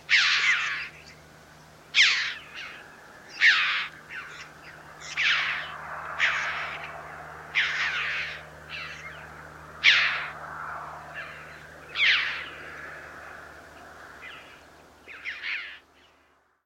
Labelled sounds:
Red-billed Chough (Pyrrhocorax pyrrhocorax)